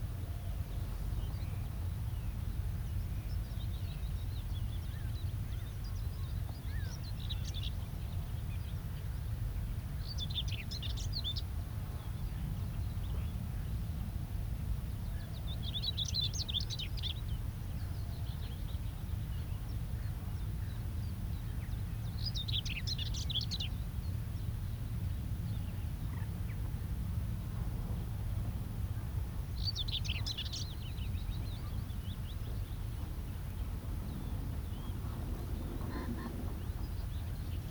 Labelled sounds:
Common Whitethroat (Curruca communis)
- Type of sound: song
- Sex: male
- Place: Breskens, Sluis, Zeeland, Netherlands
- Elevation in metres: 10
- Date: 2020-04-23 08:42